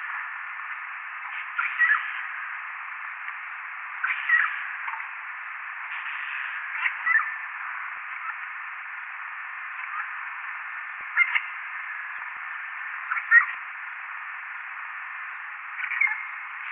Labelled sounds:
Crested Drongo (Dicrurus forficatus)
- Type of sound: call